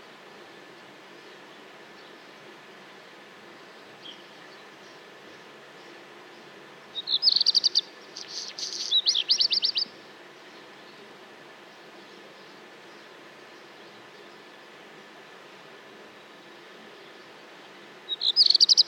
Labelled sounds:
Common Redstart (Phoenicurus phoenicurus)
- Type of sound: song